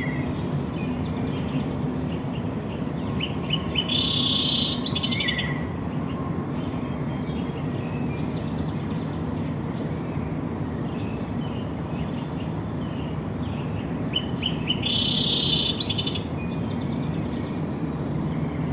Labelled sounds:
Song Sparrow (Melospiza melodia)
- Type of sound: song